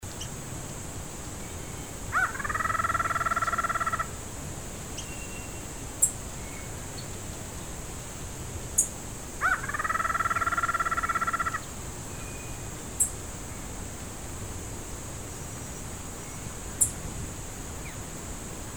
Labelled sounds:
Black-crowned Antshrike (Thamnophilus atrinucha)
- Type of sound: alarm call
- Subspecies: atrinucha
- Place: Pichincha: Mashpi Shungo Reserve 500 m NNW Mashpi Artisanal Chocolate Farm, Ecuador
- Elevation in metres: 500
- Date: 2016-11-05 09:48